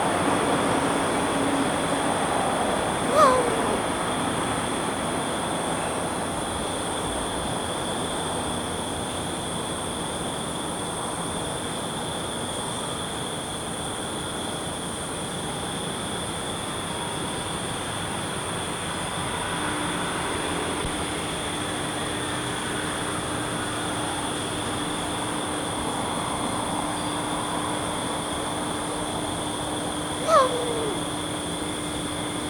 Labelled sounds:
Spotted Wood Owl (Strix seloputo)
- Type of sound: call